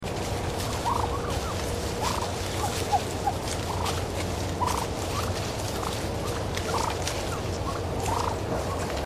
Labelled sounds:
Wild Turkey (Meleagris gallopavo)
- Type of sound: call
- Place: Huntingdon Valley, PA, United States
- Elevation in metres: 50
- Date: 2008-11-11
- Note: foraging flock